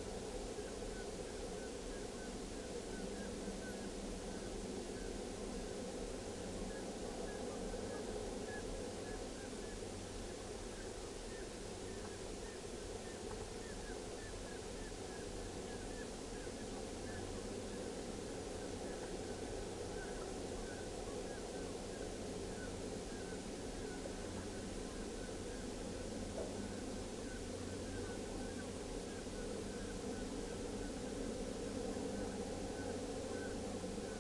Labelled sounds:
Common Scoter (Melanitta nigra)
- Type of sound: nocturnal flight call